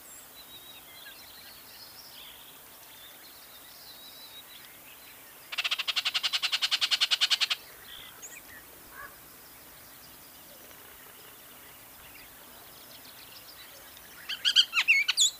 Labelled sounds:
Bullock's Oriole (Icterus bullockii)